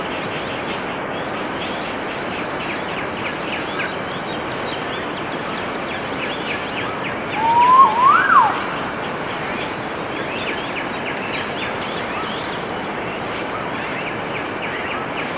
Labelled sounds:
Vietnamese Crested Argus (Rheinardia ocellata)
- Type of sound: song
- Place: Bach Ma National Park, Vietnam
- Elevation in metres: 1000
- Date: 2000-04-28